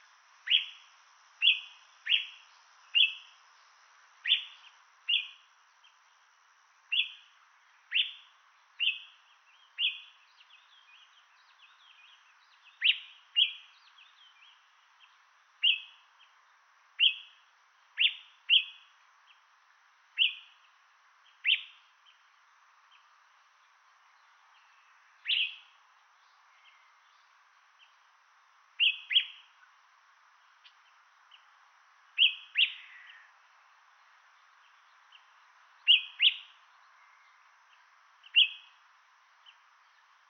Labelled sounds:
Fawn-breasted Wren (Cantorchilus guarayanus)
- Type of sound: call
- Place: Jardin Botanico Santa Cruz, Bolivia
- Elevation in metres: 400
- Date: 2015-05-02 08:00